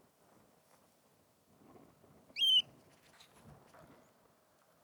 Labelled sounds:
European Golden Plover (Pluvialis apricaria)
- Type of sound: flight call
- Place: Ouessant, Finistère, Bretagne, France
- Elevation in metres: 20
- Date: 2017-09-22 10:00